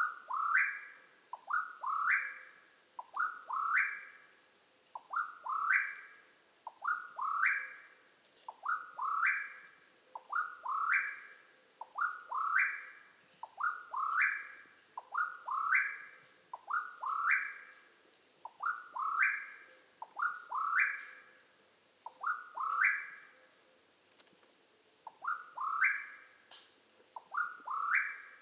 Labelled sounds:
Mexican Whip-poor-will (Antrostomus arizonae)